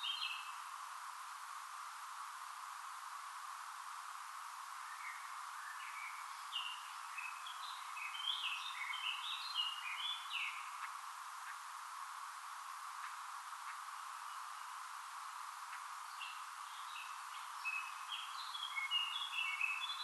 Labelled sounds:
Eurasian Blackcap (Sylvia atricapilla)
- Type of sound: song